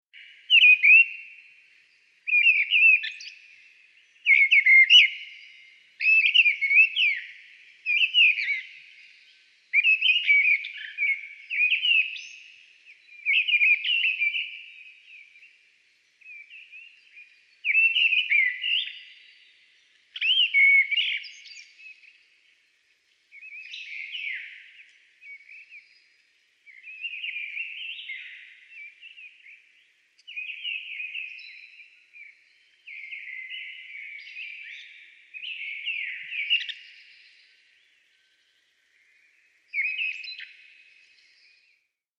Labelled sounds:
Mistle Thrush (Turdus viscivorus)
- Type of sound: song
- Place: Waharday, Luxembourg, Belgium
- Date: 2007-03-16 13:45